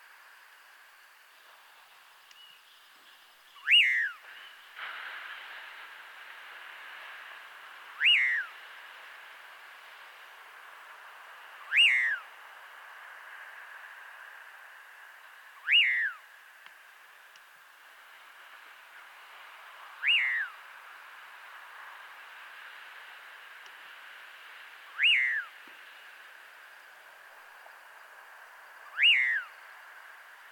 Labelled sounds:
Pauraque (Nyctidromus albicollis)
- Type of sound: song